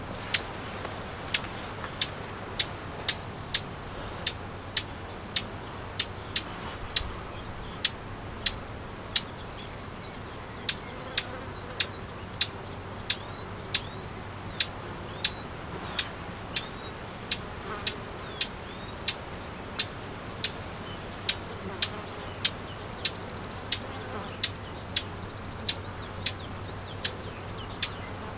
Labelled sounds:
Lesser Whitethroat (Curruca curruca)
- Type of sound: call
- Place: Gedser, Gedser bird observatory and ringing station (GFU), Denmark
- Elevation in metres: 5
- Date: 2016-06-04 13:08